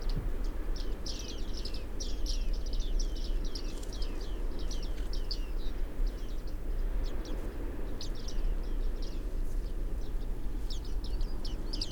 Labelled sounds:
Bearded Reedling (Panurus biarmicus)
- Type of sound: call
- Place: Suffolk Coastal District, Suffolk, England, United Kingdom
- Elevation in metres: 0
- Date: 2012-09-09 08:09